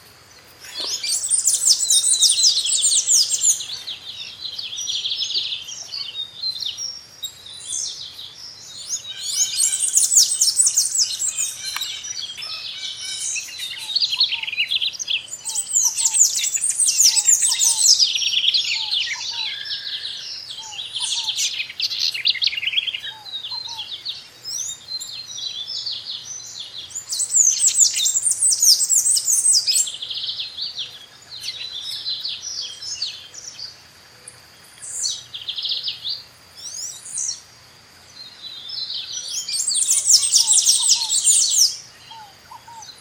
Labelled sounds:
Palm Tanager (Thraupis palmarum)
- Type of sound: song
- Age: adult
- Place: Taquaral de Goiás, Taquaral de Goiás, Goiás, Brazil
- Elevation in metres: 750
- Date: 2022-01-27 7:19